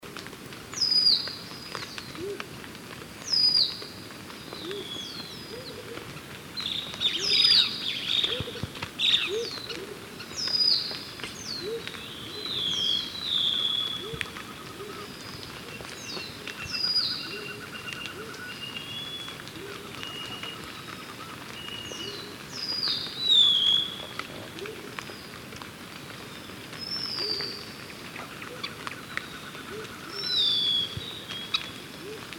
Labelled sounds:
Plumbeous-backed Thrush (Turdus reevei)
- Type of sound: call
- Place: Loja: Tambo Negro 10 km E Macará, Ecuador
- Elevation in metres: 650
- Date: 1991-02-04